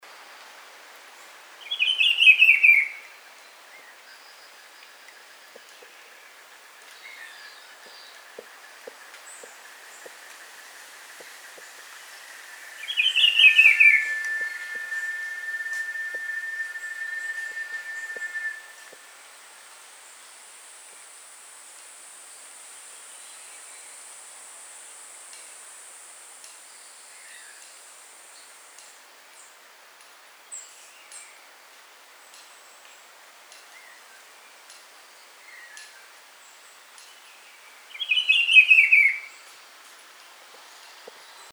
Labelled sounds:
Rufous-browed Peppershrike (Cyclarhis gujanensis)
- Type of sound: song
- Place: Serra de Baturité, Ceará, Brazil
- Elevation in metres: 800
- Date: 2013-01-14 16:00
- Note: Natural vocalizations from an unseen bird perched about 4-7m up at landslide gap edge amid humid montane forest